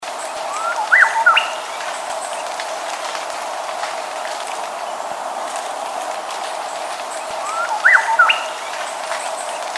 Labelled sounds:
Black-bellied Wren (Pheugopedius fasciatoventris)
- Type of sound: song
- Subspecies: albigularis
- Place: Parque Metropolitano, Panama
- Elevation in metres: 100
- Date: 2004-12-09 09:00